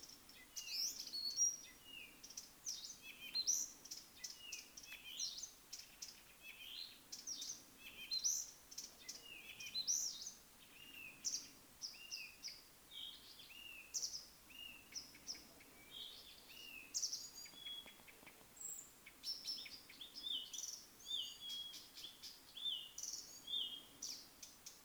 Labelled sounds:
Blyth's Reed Warbler (Acrocephalus dumetorum)
- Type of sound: song